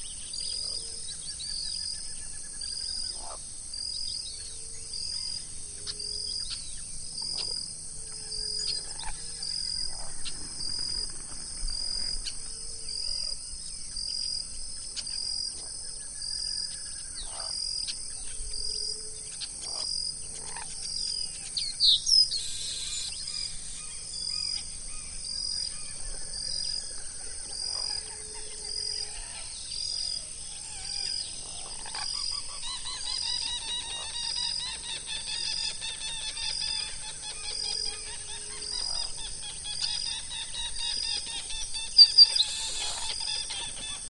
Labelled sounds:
Chestnut-capped Blackbird (Chrysomus ruficapillus)